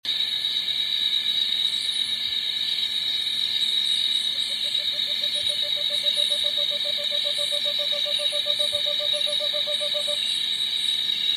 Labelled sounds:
Cinnamon Screech Owl (Megascops petersoni)
- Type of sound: song
- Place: RNA Arrierito Antioqueño, Anorí, Antioquia, Colombia
- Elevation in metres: 1850
- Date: 2007-06-16
- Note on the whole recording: identified by Niels Krabbe